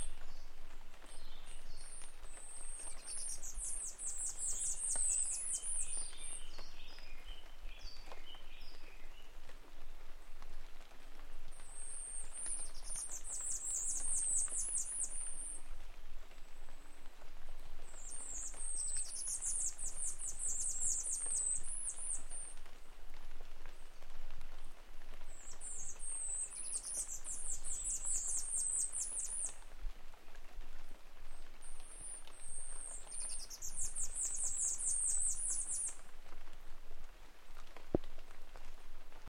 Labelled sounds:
Tanager Finch (Oreothraupis arremonops)
- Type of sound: song